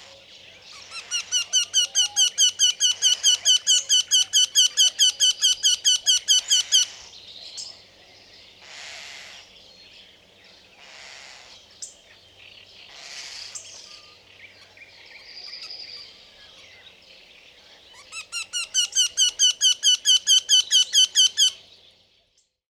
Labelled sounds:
Eurasian Wryneck (Jynx torquilla)
- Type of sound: song